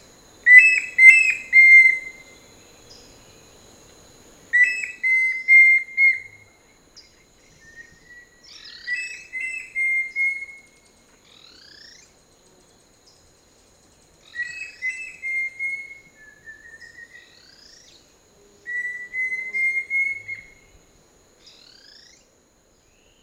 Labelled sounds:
Pheasant Cuckoo (Dromococcyx phasianellus)